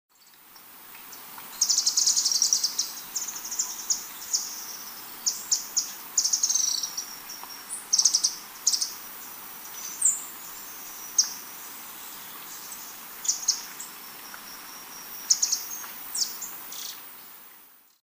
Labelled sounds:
Handsome Flycatcher (Nephelomyias pulcher)
- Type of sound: call
- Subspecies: pulcher
- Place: Esmeraldas: San Vicente Alto, Cordillera de Lachas, Cotacachi-Cayapas Ecological Reserve, Ecuador
- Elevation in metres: 1750
- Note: Moore et al. 2013: Bird Sounds of Ecuador DVD Family group in mixed-species flock. Edited